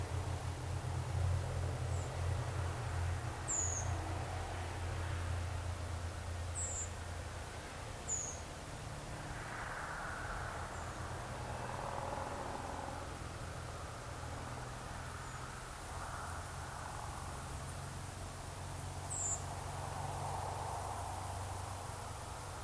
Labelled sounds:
Redwing (Turdus iliacus)
- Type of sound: nocturnal flight call
- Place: Plévin, Côtes-d'Armor, Bretagne, France
- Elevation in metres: 190
- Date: 2020-10-15 05:00